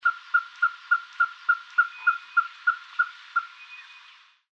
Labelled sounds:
Red-fronted Tinkerbird (Pogoniulus pusillus)
- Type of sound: song
- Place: Oribi gorge, Kwazulu-Natal, South Africa
- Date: 2014-10-30 16:00